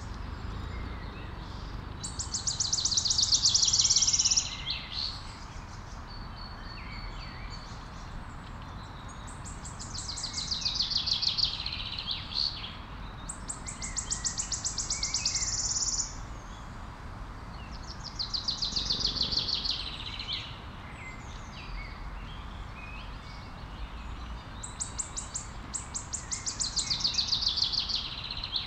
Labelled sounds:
Wood Warbler (Phylloscopus sibilatrix)